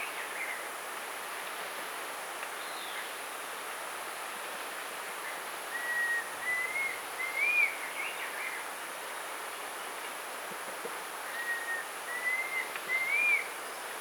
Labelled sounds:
Cinnamon Attila (Attila cinnamomeus)
- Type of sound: song